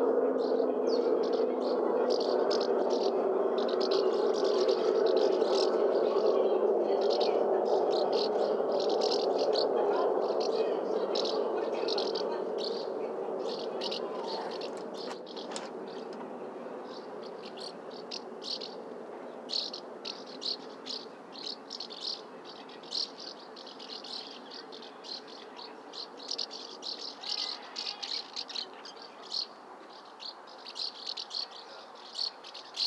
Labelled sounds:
Common House Martin (Delichon urbicum)
- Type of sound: flight call